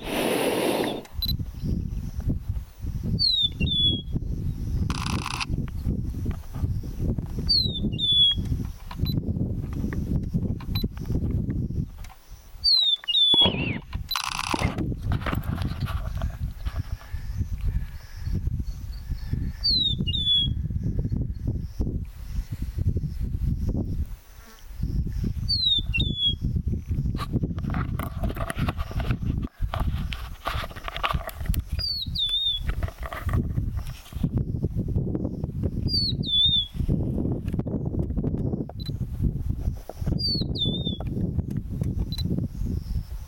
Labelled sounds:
Rufous-naped Lark (Mirafra africana)